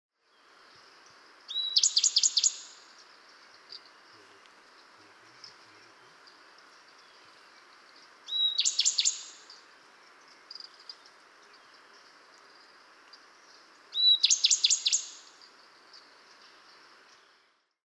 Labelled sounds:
Cinnamon Bracken Warbler (Bradypterus cinnamomeus)
- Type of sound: song
- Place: Magamba forest reserve, Tanga, Tanzania
- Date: 2019-11-01 18:00